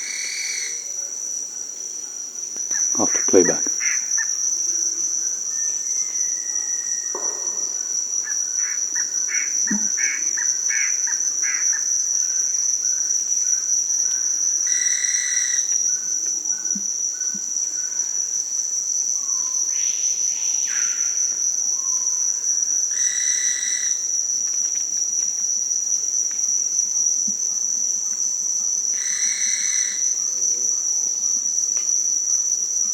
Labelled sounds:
Helmeted Pygmy Tyrant (Lophotriccus galeatus)